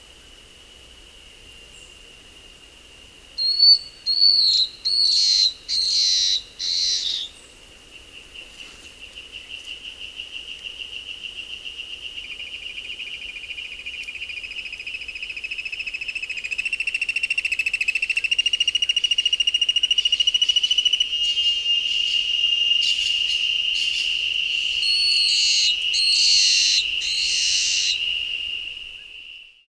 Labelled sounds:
Scaled Antbird (Drymophila squamata)
- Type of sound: song